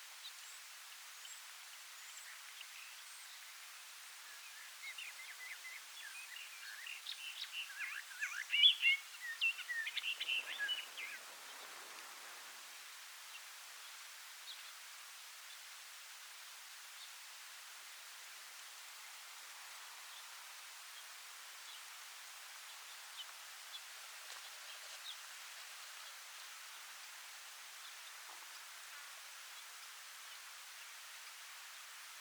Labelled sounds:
Grey Thrasher (Toxostoma cinereum)
- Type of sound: song